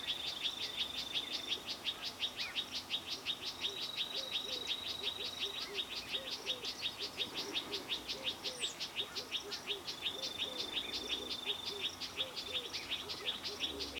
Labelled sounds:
Black-throated Wattle-eye (Platysteira peltata)
- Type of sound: call
- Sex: male
- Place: Siavonga, Southern, Zambia
- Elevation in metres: 380
- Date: 2015-05-22 07:30
- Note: Typical scratchy call of this species